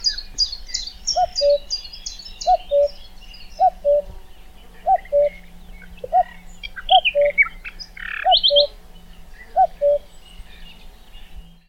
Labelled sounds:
Common Cuckoo (Cuculus canorus)
- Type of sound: song
- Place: Arrondissement du Blanc (near Saint-Michel-en-Brenne), Indre, Centre-Val de Loire, France
- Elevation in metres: 90
- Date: 2022-05-27 10:30